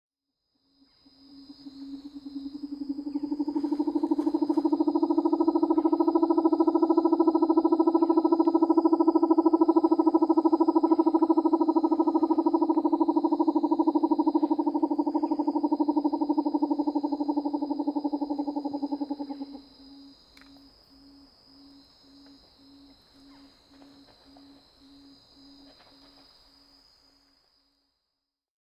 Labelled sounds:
Tawny Frogmouth (Podargus strigoides)
- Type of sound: call
- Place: Artemis Station, Queensland, Australia
- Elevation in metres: 110
- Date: 2018-08-27 23:00
- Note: Drumming call